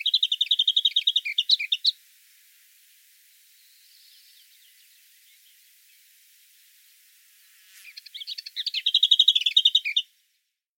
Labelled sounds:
Lesser Whitethroat (Curruca curruca)
- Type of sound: song